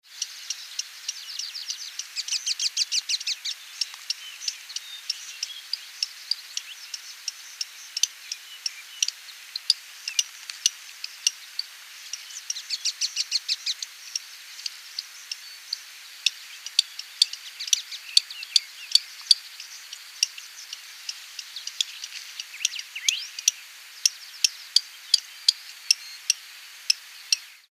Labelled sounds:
Streak-fronted Thornbird (Phacellodomus striaticeps)
- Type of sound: song
- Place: Yavi Chico, Jujuy, Argentina